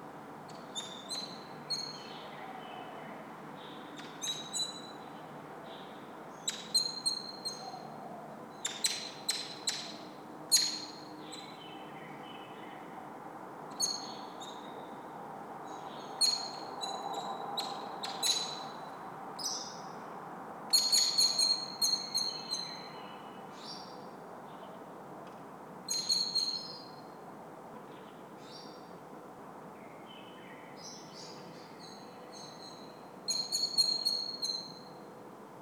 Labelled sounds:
Chinese Blackbird (Turdus mandarinus)